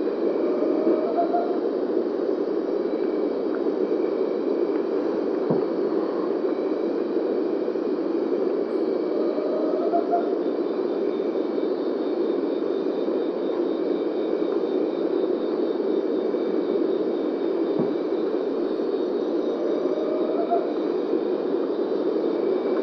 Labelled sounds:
Tropical Screech Owl (Megascops choliba)
- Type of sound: song